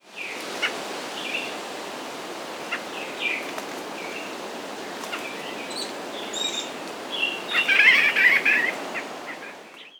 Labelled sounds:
Reunion Bulbul (Hypsipetes borbonicus)
- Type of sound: call
- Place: Forêt de Mare Longue, Saint-Philippe, Reunion Island, France
- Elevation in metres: 30
- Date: 2017-09-27 08:30